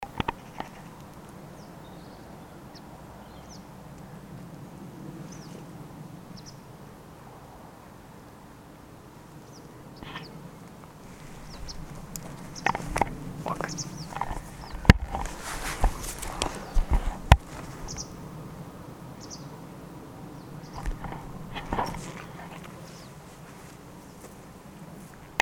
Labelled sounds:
Western Yellow Wagtail (Motacilla flava)
- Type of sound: flight call
- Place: Lokeren, East Flanders, Flemish Region, Belgium
- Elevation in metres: 0
- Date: 2014-09-20 15:00